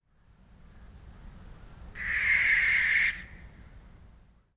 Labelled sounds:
Western Barn Owl (Tyto alba)
- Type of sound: nocturnal flight call
- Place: SERON Ecole (near Fernelmont), Namur, Région Wallonne, Belgium
- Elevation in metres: 160
- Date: 2023-05-22 02:00